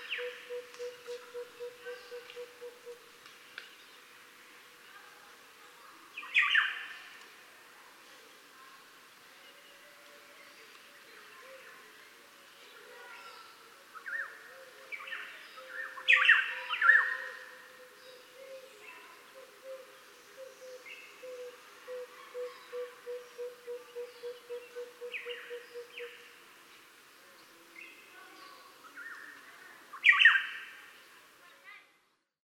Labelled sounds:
Ethiopian Oriole (Oriolus monacha)
- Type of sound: song